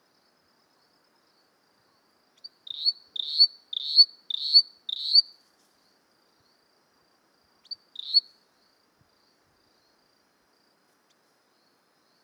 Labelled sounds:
Dalat Bush Warbler (Locustella idonea)
- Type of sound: song